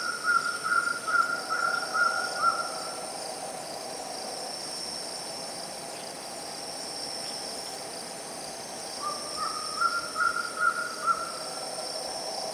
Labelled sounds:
Pale-vented Bush-hen (Amaurornis moluccana)
- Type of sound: song